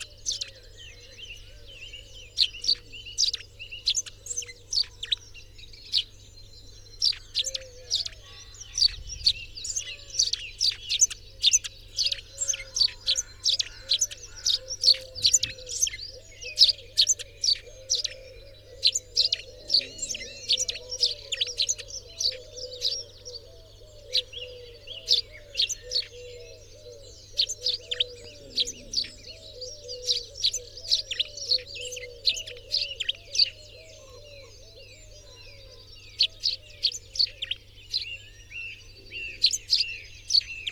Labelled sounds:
Eurasian Tree Sparrow (Passer montanus)
- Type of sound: call